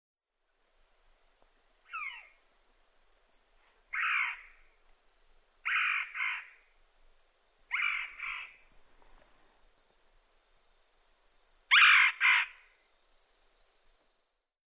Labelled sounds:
Australian Owlet-nightjar (Aegotheles cristatus)
- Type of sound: call
- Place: Old Calder Highway, Hattah, Victoria, Australia
- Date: 2023-10-19 18:00